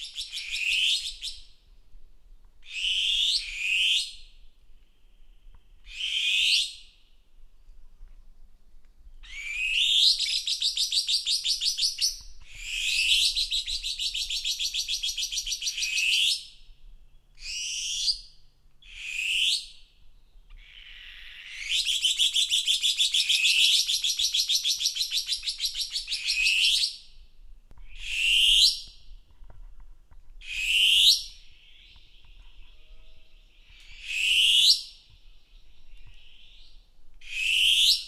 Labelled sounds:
Pacific Long-tailed Cuckoo (Urodynamis taitensis)
- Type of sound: call